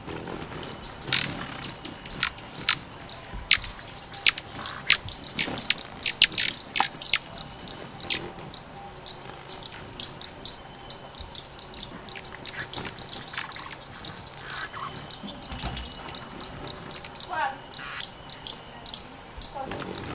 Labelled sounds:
Sparkling Violetear (Colibri coruscans)
- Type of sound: song